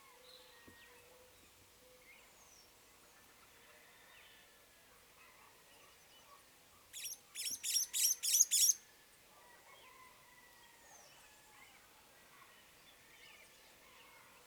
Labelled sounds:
Lesser Antillean Bullfinch (Loxigilla noctis)
- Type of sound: song